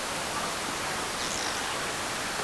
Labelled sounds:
Rock Martin (Ptyonoprogne fuligula)
- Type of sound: call
- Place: Suni camp, Chita Forest, southern Udzungwa Scarp, Tanzania
- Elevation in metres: 1502
- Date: 2019-07-10 17:17